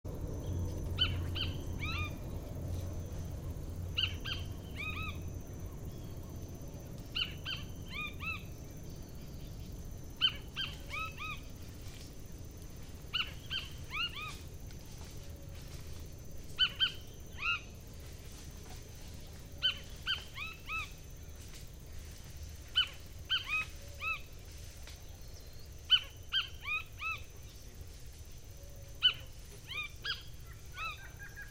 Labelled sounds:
Plain-crowned Spinetail (Synallaxis gujanensis)
- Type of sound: song
- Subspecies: gujanensis
- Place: Inírida, Guainía, Colombia
- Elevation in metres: 100
- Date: 2017-02-17 08:30
- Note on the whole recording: Presumably nominate gujanensis; see comments under XC357410. At least one pair calling from dense successional scrub, c. 1 m tall, bordering an overgrown chacra, abutting várzea forest. Also in the background from c. 0:31 seconds is the Thamnophilus palliatus-type bird discussed in Florez, P. (2017) A mysterious antshrike in eastern Colombia. Neotrop. Birding 20: 21–24